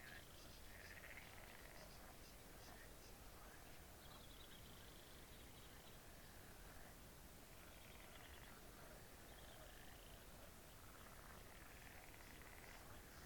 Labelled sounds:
Baillon's Crake (Zapornia pusilla)
- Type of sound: song